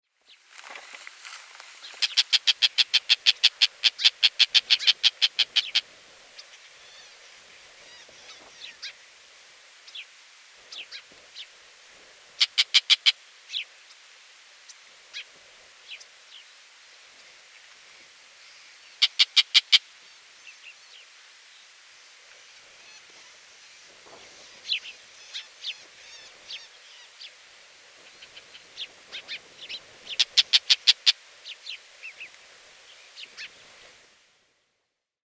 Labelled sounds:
Lesser Grey Shrike (Lanius minor)
- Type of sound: call
- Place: Akchi, Alakol lake, Kazakhstan
- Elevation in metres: 360
- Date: 2013-07-08 10:20
- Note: Adult bird in the focus, adult feeding juvenile on the background